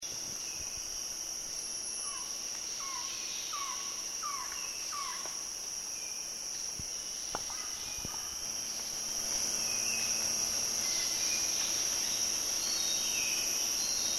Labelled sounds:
Red-naped Trogon (Harpactes kasumba)
- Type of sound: song
- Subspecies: kasumba
- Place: Pahang; Deerland, Malaysia
- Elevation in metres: 35
- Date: 2009-11-15 09:00
- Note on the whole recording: Same bird as on XC68447. song varied from 5-7 notes. Calling from very high in the canopy